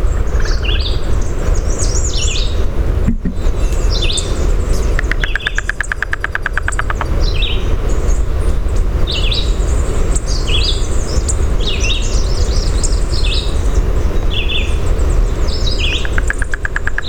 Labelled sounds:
Yellow-billed Cuckoo (Coccyzus americanus)
- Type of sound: call